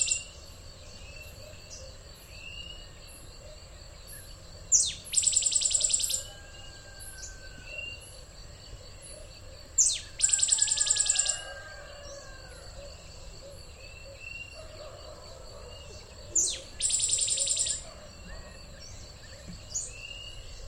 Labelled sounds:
Black-chested Sparrow (Peucaea humeralis)
- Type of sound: song